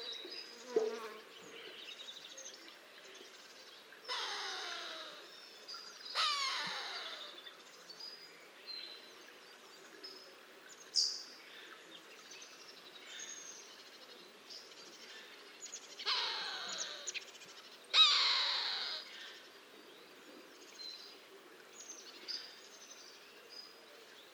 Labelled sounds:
Cooper's Hawk (Accipiter cooperii)
- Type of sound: call